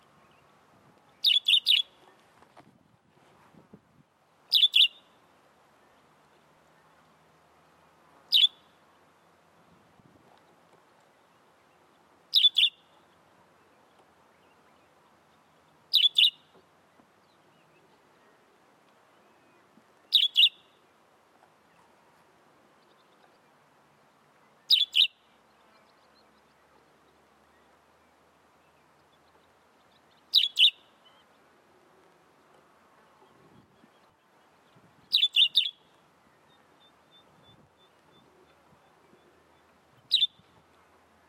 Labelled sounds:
Yellow-throated Bush Sparrow (Gymnoris superciliaris)
- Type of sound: song
- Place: Port Alfred, Western District, Eastern Cape, South Africa
- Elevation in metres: 260
- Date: 2019-04-13 10:00
- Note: Bird singing one, two and three phrase calls from a tree along a roadside in autumn